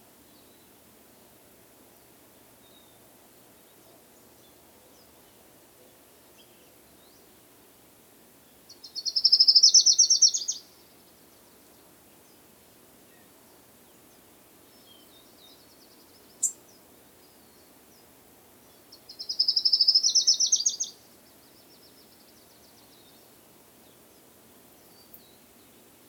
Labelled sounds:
Lucy's Warbler (Leiothlypis luciae)